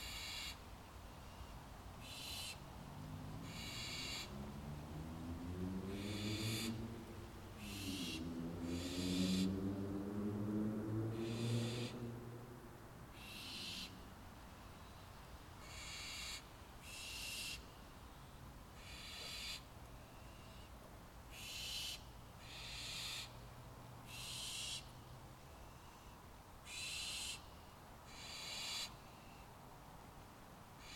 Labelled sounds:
Western Barn Owl (Tyto alba)